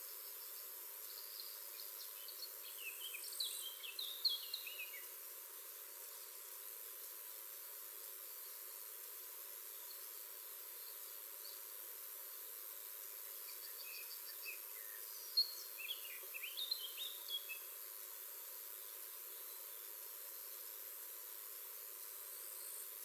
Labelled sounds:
Eurasian Blackcap (Sylvia atricapilla)
- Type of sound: song